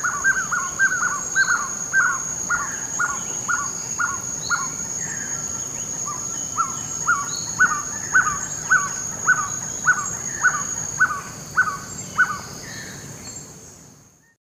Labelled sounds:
Amazonian Trogon (Trogon ramonianus)
- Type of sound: duet